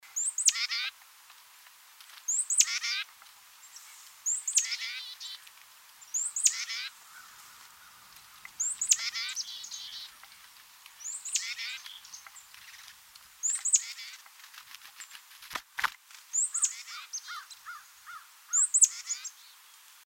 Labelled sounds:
Tufted Titmouse (Baeolophus bicolor)
- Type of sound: call
- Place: Michigan, Kensington Metropark, United States
- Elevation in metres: 280
- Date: 2016-02-14 15:00
- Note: Bird calling to be hand feed. At 0:13 perched on the microphone. Editing: High-pass filter, cutoff frequency 1kHz, some amplification. Equipment: Olympus WS-822 digital recorder with Audio-technica ATR 6550 shotgun